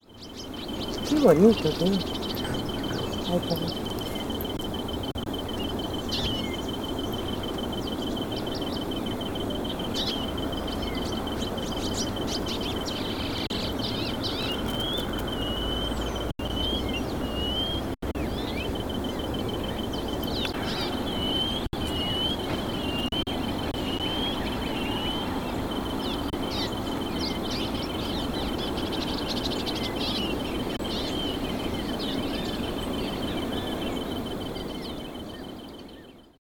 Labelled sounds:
White-bellied Seedeater (Sporophila leucoptera)
- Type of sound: song
- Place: Iguazu National Park. Argentina., Argentina
- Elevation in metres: 180
- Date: 2021-08-18 08:15